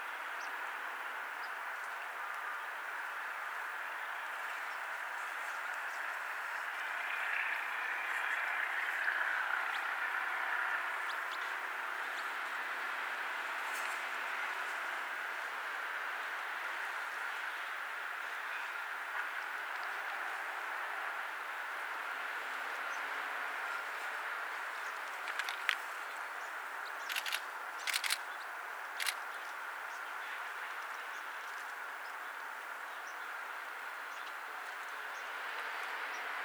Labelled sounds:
Red Crossbill (Loxia curvirostra)
- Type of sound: call